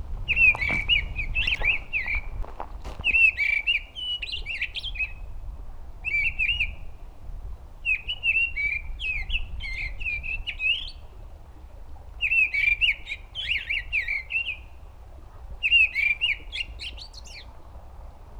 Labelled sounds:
Mistle Thrush (Turdus viscivorus)
- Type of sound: song
- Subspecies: deichleri
- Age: adult
- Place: Oukaimeden, Al Haouz, Marrakesh-Safi, Morocco
- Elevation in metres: 2700
- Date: 2024-03-16 08:30
- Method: in the hand